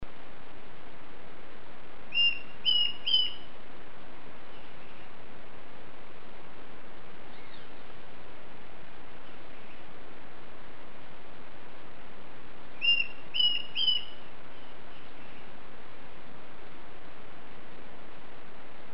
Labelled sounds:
Cundinamarca Antpitta (Grallaria kaestneri)
- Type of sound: song
- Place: Colombia Cundinamarca, Colombia
- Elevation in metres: 2100
- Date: 2008-04-10 08:12